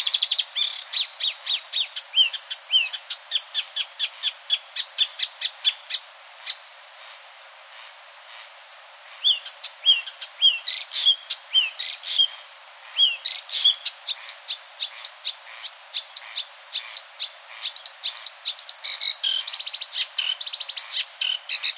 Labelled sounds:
Marsh Warbler (Acrocephalus palustris)